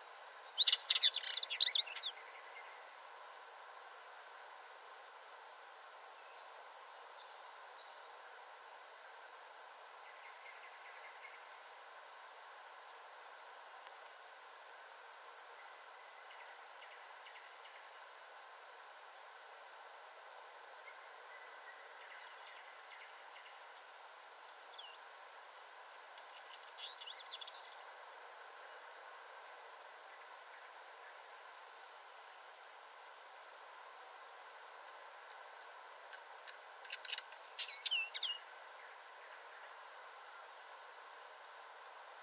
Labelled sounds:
Northern Wheatear (Oenanthe oenanthe)
- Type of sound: song